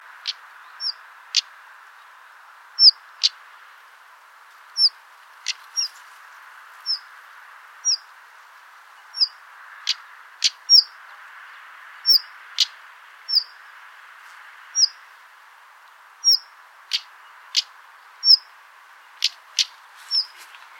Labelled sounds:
African Stonechat (Saxicola torquatus)
- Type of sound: call
- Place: Igumbilo Ranch, Makete, Njombe, Mbeya Region, Tanzania
- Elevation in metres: 2600
- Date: 2018-12-26 09:00
- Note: Zoom H5 Telinga MK2